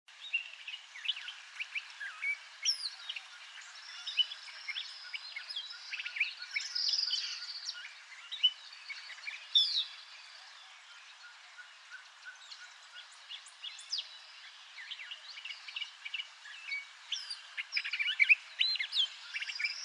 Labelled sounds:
Curve-billed Thrasher (Toxostoma curvirostre)
- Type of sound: song
- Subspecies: maculatum
- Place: Presa Chiculi, Rio Yaqui, Sonora, Mexico
- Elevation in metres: 40
- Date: 2018-05-09 05:53
- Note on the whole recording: singing from an exposed perch on top of a 10m dead tree; interval shortened at 0:51, 2:36, 2:51, and 2:55; quality best in second half of recording; individual no 2 recorded today